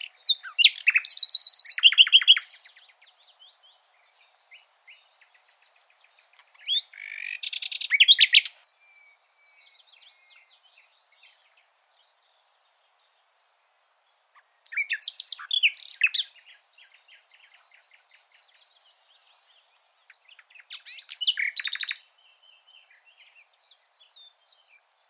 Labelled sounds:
Common Nightingale (Luscinia megarhynchos)
- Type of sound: song